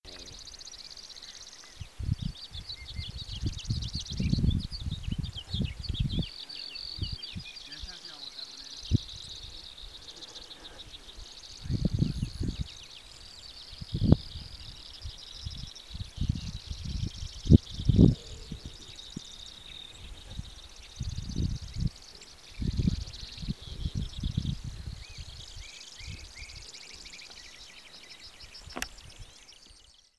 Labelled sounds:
Brewer's Sparrow (Spizella breweri)
- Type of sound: song, dawn chorus
- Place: United States Beaver Dam Slope, Washington County, Utah, United States
- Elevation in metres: 1100
- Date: 2013-05-11 07:00